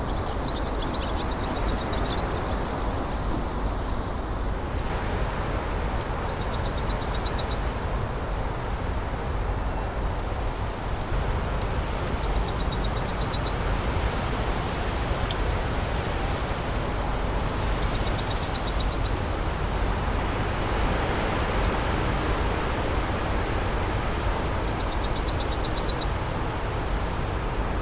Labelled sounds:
Yellowhammer (Emberiza citrinella)
- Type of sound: song
- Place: Ashton Farm, Highland Council, Scotland, United Kingdom
- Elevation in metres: 30
- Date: 2020-05-19 16:00